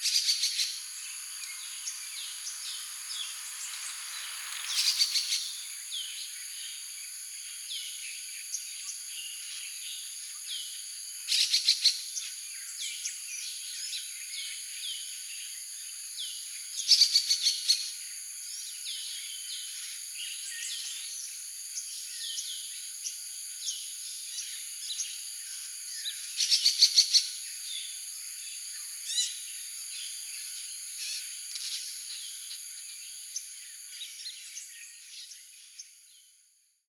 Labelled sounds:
Long-tailed Parakeet (Psittacula longicauda)
- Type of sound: call
- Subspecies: longicauda
- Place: Bukit Brown, Singapore
- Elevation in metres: 10
- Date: 2021-06-06 09:00